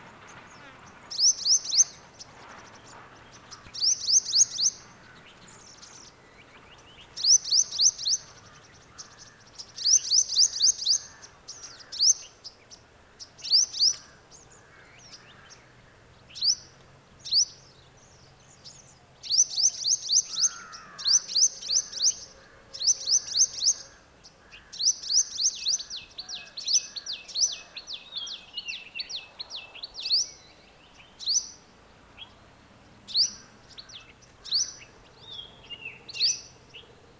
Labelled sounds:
Purple Sunbird (Cinnyris asiaticus)
- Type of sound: song
- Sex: male
- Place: Sasan, Junagadh, Gujarat, India
- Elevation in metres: 140
- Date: 2012-02-13 16:30
- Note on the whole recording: One agitated male in small tree, in open acacia forest opposite Gir Birding Lodge